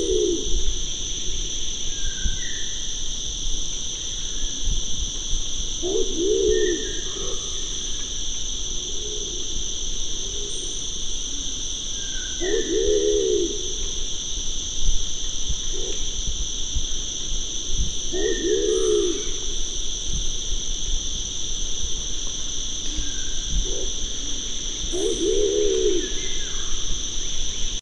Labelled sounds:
Green Imperial Pigeon (Ducula aenea)
- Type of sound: song